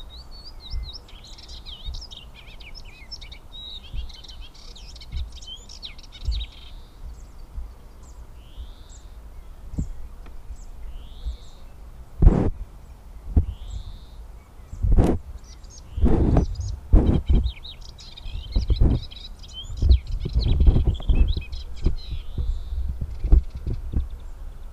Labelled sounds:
Melodious Warbler (Hippolais polyglotta)